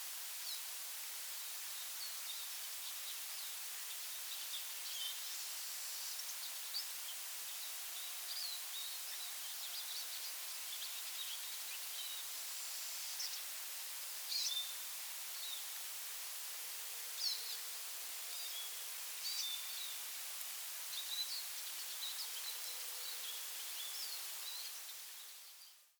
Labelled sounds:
Eurasian Siskin (Spinus spinus)